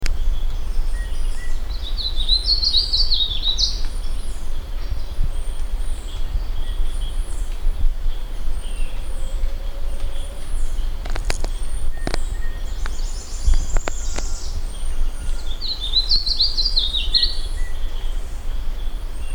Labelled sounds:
Brown-capped Vireo (Vireo leucophrys)
- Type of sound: song
- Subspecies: josephae
- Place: Mindo, Pichincha, Ecuador
- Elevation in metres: 1500
- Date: 2003-02-20 9:20